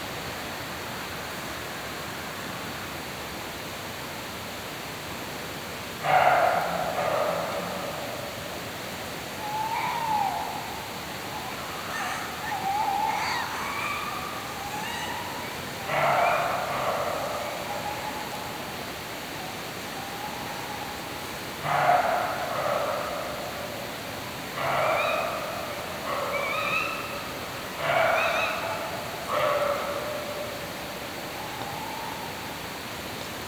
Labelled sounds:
Tawny Owl (Strix aluco)